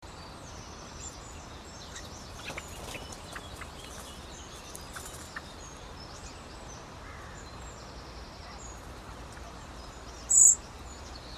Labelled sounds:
Common Blackbird (Turdus merula)
- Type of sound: call
- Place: Genneper Parken, Eindhoven, Noord-Brabant, Netherlands
- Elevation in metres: 20
- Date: 2018-06-18 07:51
- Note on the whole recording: He had deliberately left the recorder hanging on a small tree. This blackbird, whose age and sex I do not know, seems to have been frightened by the presence of the device